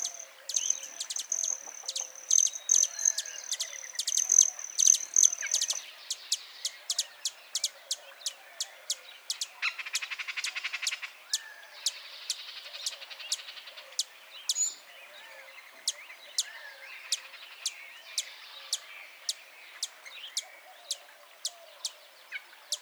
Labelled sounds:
Broad-tailed Hummingbird (Selasphorus platycercus)
- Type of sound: call